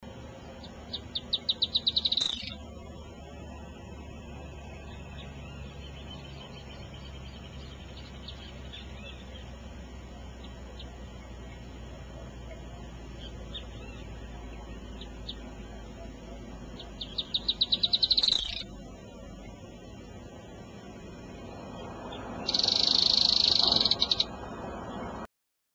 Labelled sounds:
Firewood-gatherer (Anumbius annumbi)
- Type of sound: song
- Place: Uruguay Minas, Uruguay
- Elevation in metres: 00
- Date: 2006-08-12 10:15